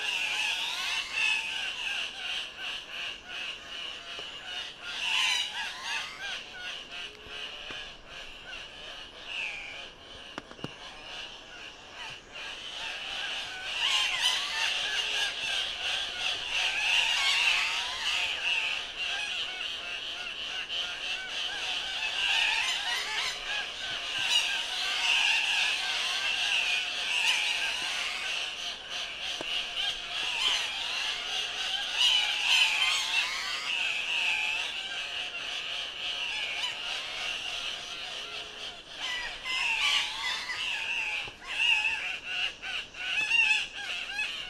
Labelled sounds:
Andean Cock-of-the-rock (Rupicola peruvianus)
- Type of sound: song